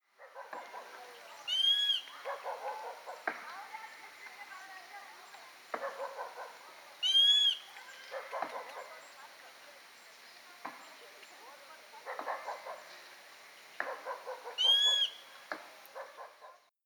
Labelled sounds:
Lesser Yellownape (Picus chlorolophus)
- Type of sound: call
- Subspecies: simlae
- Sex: female
- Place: Pangoot, Nainital, Uttarakhand, India
- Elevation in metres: 1400
- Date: 2012-02-17 16:00